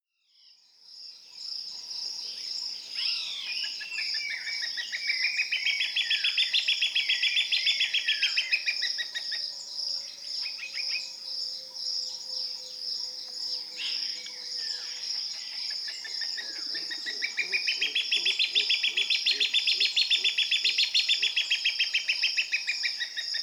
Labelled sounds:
Crowned Hornbill (Lophoceros alboterminatus)
- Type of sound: song
- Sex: male
- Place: Chitengo, Gorongosa, Sofala, Mozambique
- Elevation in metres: 40
- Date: 2020-02-16 05:45
- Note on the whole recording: A female also present. High Pass Filter (24dB/250Hz)